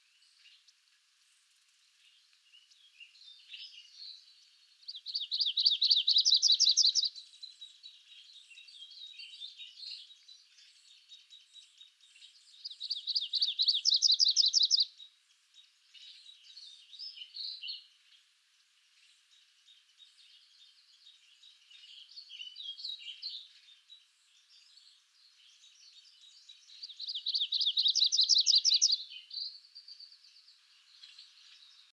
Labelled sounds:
Audubon's Warbler (Setophaga auduboni)
- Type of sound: song